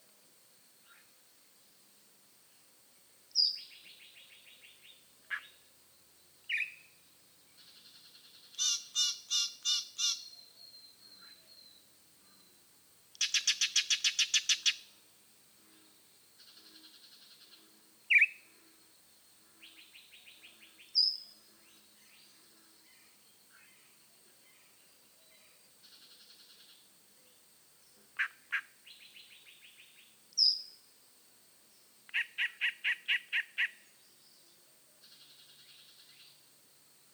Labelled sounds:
Yellow-breasted Chat (Icteria virens)
- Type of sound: song